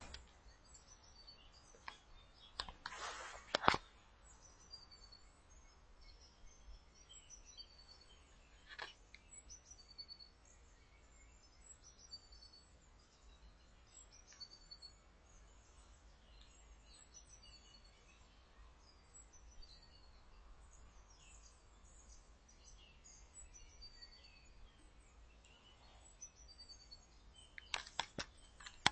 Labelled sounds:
Eurasian Blue Tit (Cyanistes caeruleus)
- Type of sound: song
- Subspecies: caeruleus
- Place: Gmina Kęty (near Kęty), Powiat oświęcimski, Małopolskie, Poland
- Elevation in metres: 280
- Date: 2021-03-30 18:30